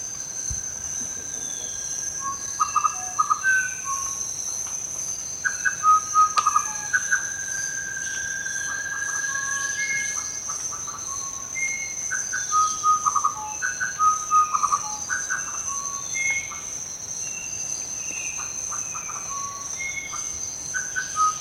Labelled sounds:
Song Wren (Cyphorhinus phaeocephalus)
- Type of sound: song